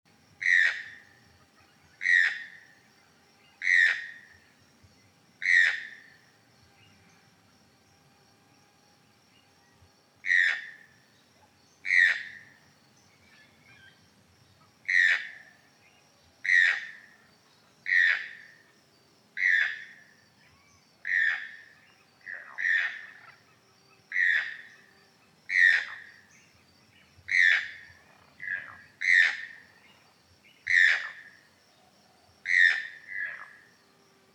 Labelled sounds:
Channel-billed Toucan (Ramphastos vitellinus)
- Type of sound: song
- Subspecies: ariel
- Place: Rio Preto, Itanhaém, São Paulo, Brazil
- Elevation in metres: 20
- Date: 2016-12-22 08:30